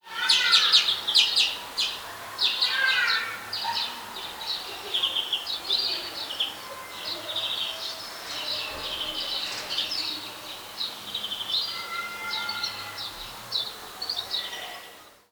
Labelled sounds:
European Greenfinch (Chloris chloris)
- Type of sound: flight call
- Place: Santa Maria, Mato Santo Espírito(near Tavira), Tavira, Faro, Portugal
- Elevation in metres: 30
- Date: 2020-04-02 19:26
- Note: Recorder: Huawei P8 Lite 2017 External Microphone: BOYA BY-MM1 Editing: Audacity (High-pass filter 1000Hz/6dB, sound normalized to -3dB)